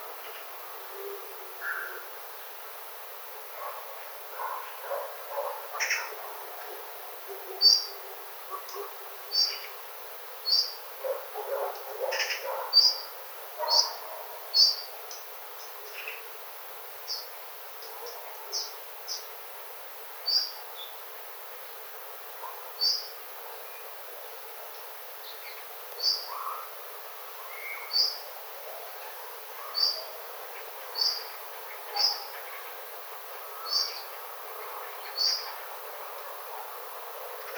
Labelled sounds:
Semicollared Flycatcher (Ficedula semitorquata)